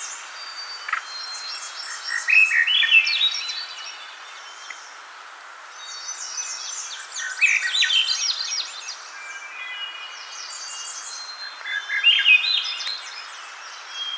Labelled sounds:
Swainson's Thrush (Catharus ustulatus)
- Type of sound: song